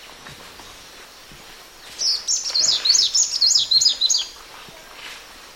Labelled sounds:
Olive-backed Sunbird (Cinnyris jugularis)
- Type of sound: call, song
- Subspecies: teysmanni
- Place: Tanahjampea island, Indonesia
- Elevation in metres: 90
- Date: 2014-10-07 08:00
- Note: This subspecies usually split as Clement's Sunbird